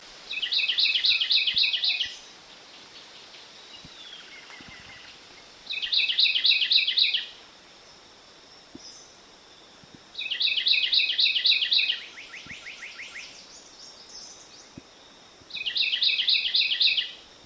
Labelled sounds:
Carolina Wren (Thryothorus ludovicianus)
- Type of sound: song
- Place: Versalles, Nicaragua
- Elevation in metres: 1000
- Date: 2016-07-08 07:00